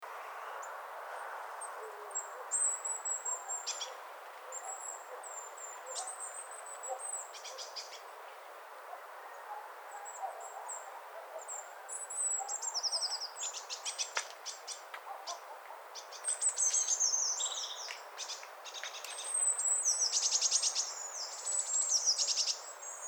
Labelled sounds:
Eurasian Blue Tit (Cyanistes caeruleus)
- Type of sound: call
- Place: Gmina Lipowiec Kościelny, mławski, mazowieckie, Poland
- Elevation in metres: 160
- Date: 2013-12-27 09:00